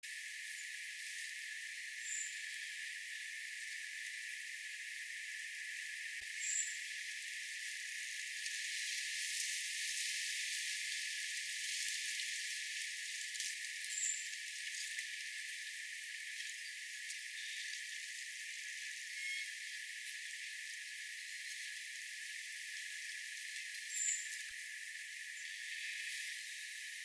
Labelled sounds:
Eurasian Treecreeper (Certhia familiaris)
- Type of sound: call
- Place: Cheboksary, gorod Cheboksary, Chuvash Republic, Russian Federation
- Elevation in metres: 140
- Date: 2014-03-11 15:00